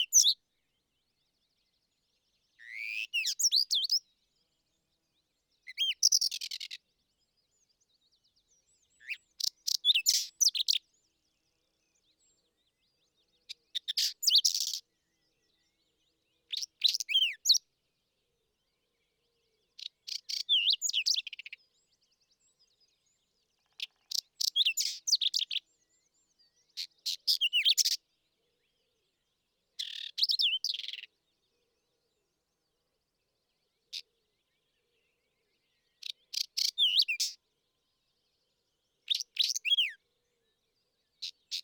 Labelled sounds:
Whinchat (Saxicola rubetra)